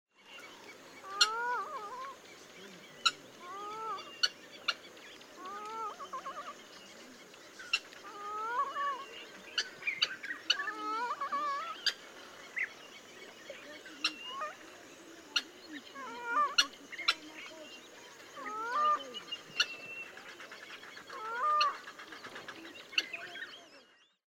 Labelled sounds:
Western Banded Snake Eagle (Circaetus cinerascens)
- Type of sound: call
- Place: dam west of Chisamba, Central province, Zambia
- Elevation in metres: 1100
- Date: 2017-12-04 00:00
- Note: Nasal plaintive mewing call. Recorded along an artificial freshwater lake